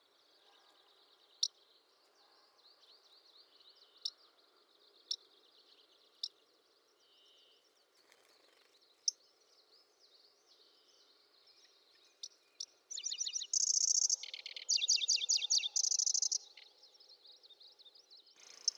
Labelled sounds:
Pallas's Grasshopper Warbler (Helopsaltes certhiola)